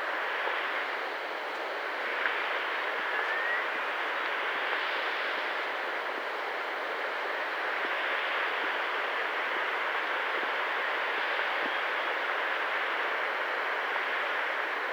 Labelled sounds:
Caucasian Snowcock (Tetraogallus caucasicus)